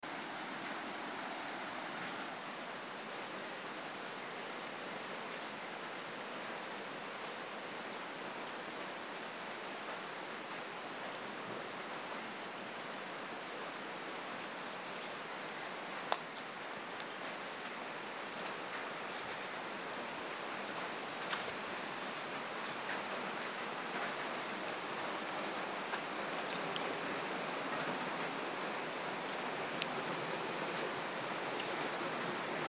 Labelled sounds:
Olive-faced Flatbill (Tolmomyias viridiceps)
- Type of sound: song?
- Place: Erika Lodge, Manu, Madre de Dios, Peru
- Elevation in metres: 485
- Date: 2012-12-10 05:06